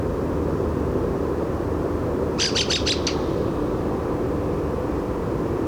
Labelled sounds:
Ring Ouzel (Turdus torquatus)
- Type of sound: nocturnal flight call
- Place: Vallès Oriental (near Parets del Vallès), Barcelona, Catalunya, Spain
- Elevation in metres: 110
- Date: 2020-11-10 00:31
- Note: Recorded with Olympus LS-P4 + Dodotronic Stereo AOM